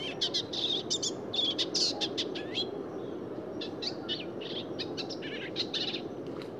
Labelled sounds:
Western Olivaceous Warbler (Iduna opaca)
- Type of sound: subsong
- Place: Forêt de Bängr-Weoogo, Ouagadougou, Burkina Faso
- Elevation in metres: 300
- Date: 2012-12-18 07:00